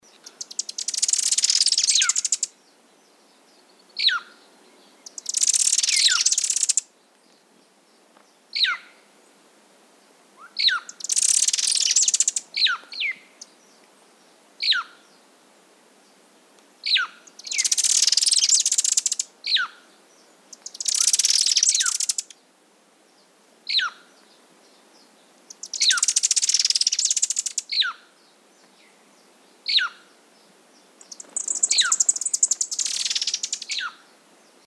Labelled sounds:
Superciliaried Hemispingus (Thlypopsis superciliaris)
- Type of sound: song
- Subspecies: nigrifrons
- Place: Yanacocha reserve, Pichincha, Ecuador
- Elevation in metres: 3800
- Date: 2010-04-03 07:52
- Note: A pair, after playback. On the upper road at Yanacocha